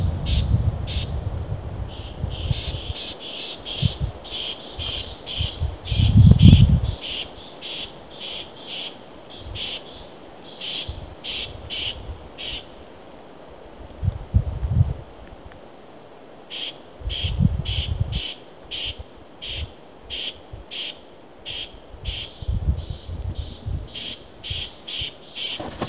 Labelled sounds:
Corsican Nuthatch (Sitta whiteheadi)
- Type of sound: call
- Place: Évisa, Corse-du-Sud, Corse, France
- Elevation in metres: 1500
- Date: 2020-08-08 17:30
- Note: Deux à trois individus